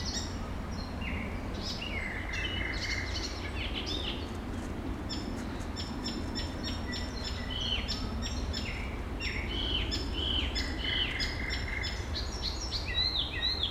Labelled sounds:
Icterine Warbler (Hippolais icterina)